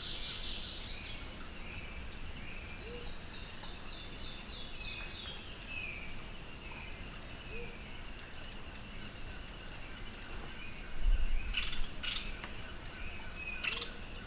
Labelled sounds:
Bay Wren (Cantorchilus nigricapillus)